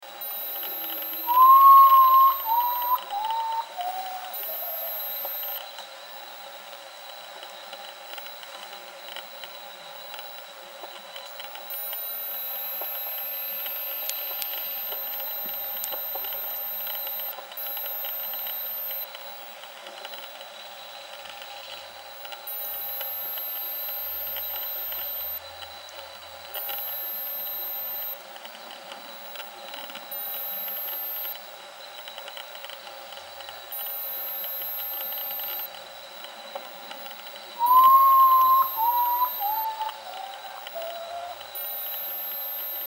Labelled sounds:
Common Potoo (Nyctibius griseus)
- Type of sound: song
- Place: Santo Antônio do Pinhal, São Paulo, Brazil
- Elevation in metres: 1200
- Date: 2016-12-10 04:30